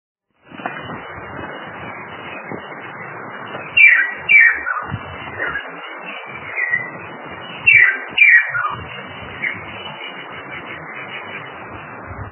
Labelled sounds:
Rosy Thrush-tanager (Rhodinocichla rosea)
- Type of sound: song
- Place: cordoncillo de volcan de Puntarenas, Costa Rica
- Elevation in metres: 750
- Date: 2016-04-17 07:00